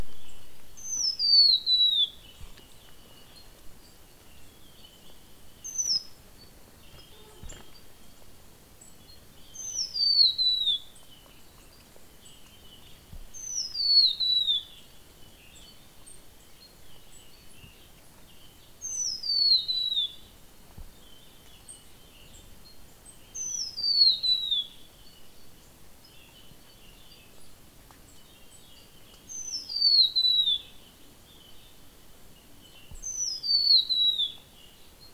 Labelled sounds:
Chestnut-bellied Mountain Tanager (Dubusia castaneoventris)
- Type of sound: song
- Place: Cotapata, La Paz, BO, Bolivia
- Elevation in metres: 3100
- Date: 2005-01-12 06:30
- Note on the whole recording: Habitat: Cloudforest. Weather: Clear. Perch height: 5m. Distance to observer: 4m. Id-ed by: Sight. Sex of main vocalizer: M. Number vocalizing: 1